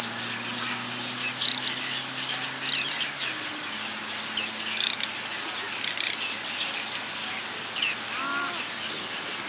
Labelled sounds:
Garganey (Spatula querquedula)
- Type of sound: flight call
- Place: Saint-Joachim, Loire-Atlantique, Pays de la Loire, France
- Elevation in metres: 0
- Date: 2019-06-09 01:00